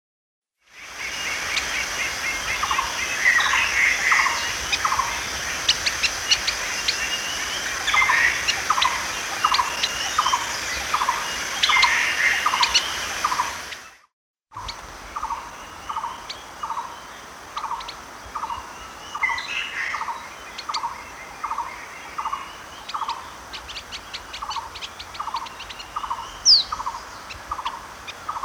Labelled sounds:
Striated Yuhina (Staphida castaniceps)
- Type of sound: call, song
- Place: Wangdinong camp, north of Zhemgang, Trongsa, Bhutan
- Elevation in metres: 1000
- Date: 1994-05-06 09:30